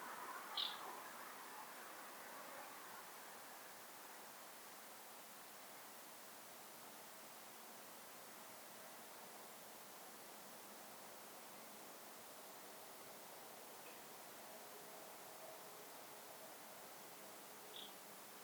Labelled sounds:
Baillon's Crake (Zapornia pusilla)
- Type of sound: nocturnal flight call
- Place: Arles centre - Elie Giraud, France
- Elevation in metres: 10
- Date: 2021-05-03 23:18